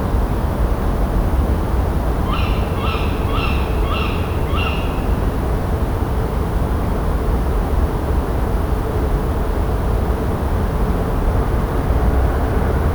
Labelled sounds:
Tawny Owl (Strix aluco)
- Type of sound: call